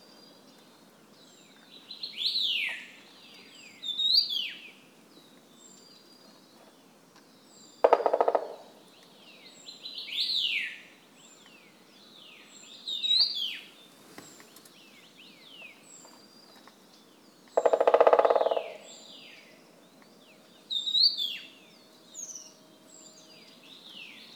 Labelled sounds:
White-backed Woodpecker (Dendrocopos leucotos)
- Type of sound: drumming